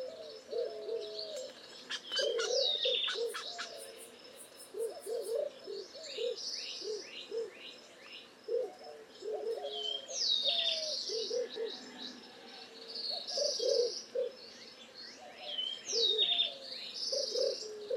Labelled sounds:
Russet-crowned Motmot (Momotus mexicanus)